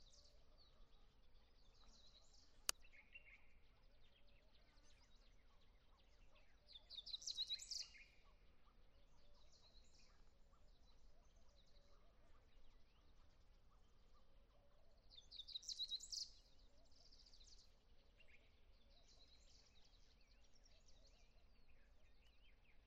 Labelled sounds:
Cinnamon-breasted Bunting (Emberiza tahapisi)
- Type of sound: song